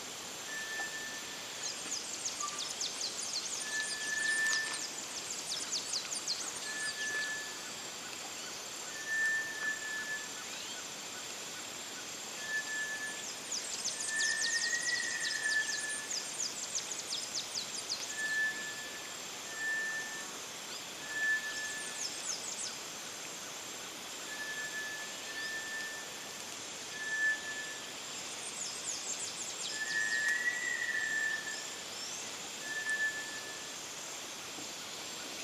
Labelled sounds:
Cinereous Tinamou (Crypturellus cinereus)
- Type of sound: song
- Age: adult
- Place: Ponte dos incapazes, Porto Velho, Rondônia, Brazil
- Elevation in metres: 90
- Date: 2023-08-05 8:47
- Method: in the hand